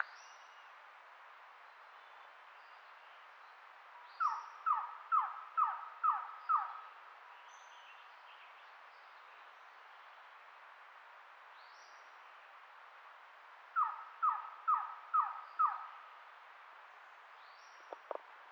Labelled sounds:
Mountain Trogon (Trogon mexicanus)
- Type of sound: song